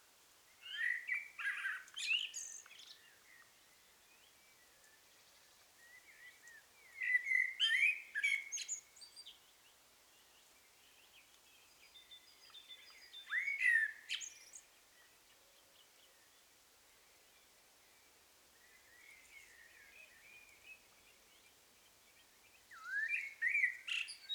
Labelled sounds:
Common Blackbird (Turdus merula)
- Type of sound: song